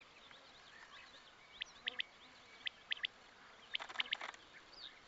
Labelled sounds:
Common Quail (Coturnix coturnix)
- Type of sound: song
- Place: Poretskiy rayon, Chuvashia, Russian Federation
- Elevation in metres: 80
- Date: 2013-06-09 11:30